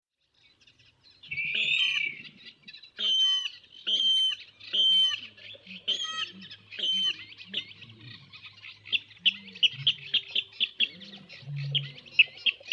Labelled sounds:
Water Rail (Rallus aquaticus)
- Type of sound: call, song
- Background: Zwarte Kraai)
- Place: Lauwersmeer, Groningen, Netherlands
- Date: 2007-05-17 20:50